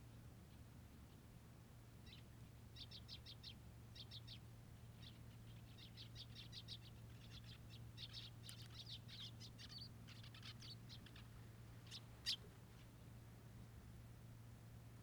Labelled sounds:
Eurasian Tree Sparrow (Passer montanus)
- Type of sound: call
- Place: Gmina Rydzyna (near Dąbcze), leszczyński, wielkopolskie, Poland
- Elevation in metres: 90
- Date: 2019-08-19 08:05
- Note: Small shallow water resevoir close to small city, probably the same group of birds as on XC 496529